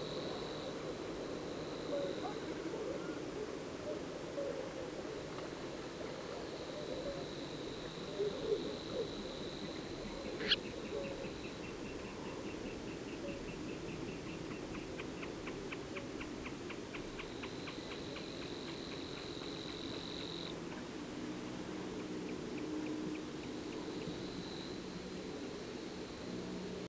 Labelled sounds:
Common Snipe (Gallinago gallinago)
- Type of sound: flight call